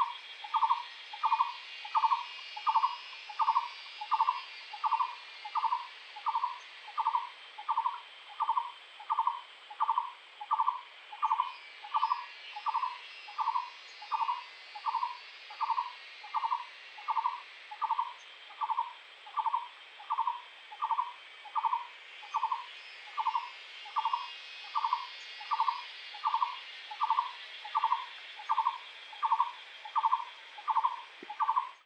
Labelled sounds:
Blue-throated Barbet (Psilopogon asiaticus)
- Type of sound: song